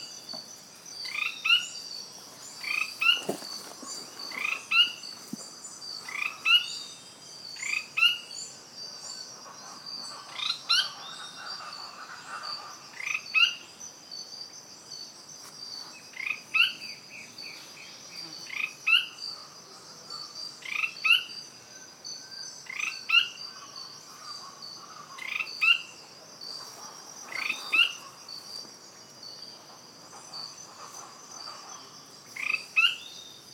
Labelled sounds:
Chestnut-throated Spinetail (Synallaxis cherriei)
- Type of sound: song